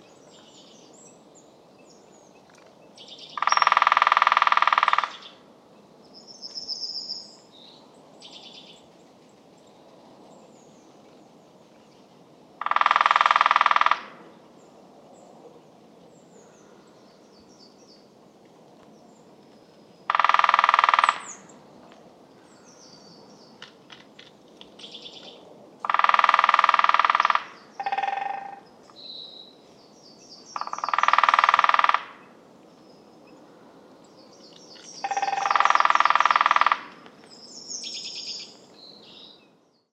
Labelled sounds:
Lesser Spotted Woodpecker (Dryobates minor)
- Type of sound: drumming